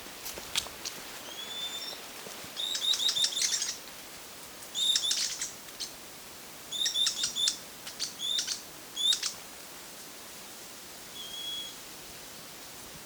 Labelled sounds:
Southern Beardless Tyrannulet (Camptostoma obsoletum)
- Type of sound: Vocalização em perseguição intraespecífica
- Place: Campo Mourão, Paraná, Brazil
- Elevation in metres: 650
- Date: 2016-05-08 09:00